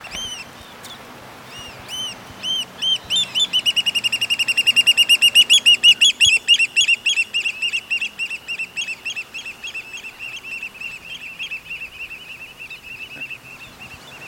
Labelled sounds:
American Oystercatcher (Haematopus palliatus)
- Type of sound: call
- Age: adult
- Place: Belmar, Monmouth County, New Jersey, United States
- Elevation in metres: 0
- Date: 2020-07-03 09:00
- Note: Belmar Natural Beach Area